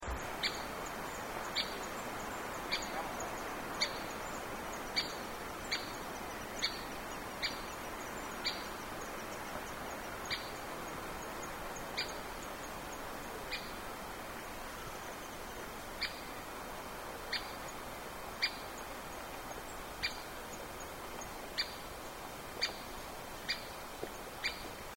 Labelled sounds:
Crimson-breasted Woodpecker (Dryobates cathpharius)
- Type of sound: song
- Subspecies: pyrrhothorax
- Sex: male
- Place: Mount Victoria, Myanmar
- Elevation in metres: 1900
- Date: 2011-01-18